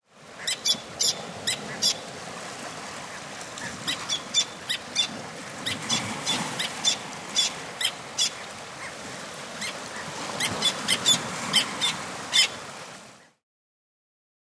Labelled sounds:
Black-naped Tern (Sterna sumatrana)
- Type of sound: call
- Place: Wilson Island, Queensland, Australia
- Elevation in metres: 0
- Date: 2007-10-30 14:35
- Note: pair calling on coral beach